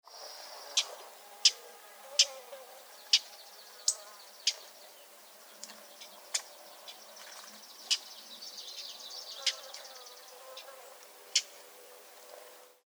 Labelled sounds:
Common Yellowthroat (Geothlypis trichas)
- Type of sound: call
- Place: Réserve nationale de faune du lac Saint-François, Le Haut-Saint-Laurent, Québec, Canada
- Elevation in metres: 50
- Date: 2015-07-04 17:05
- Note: Habitat: shrubland, young deciduous forest, freshwater lake, freshwater marsh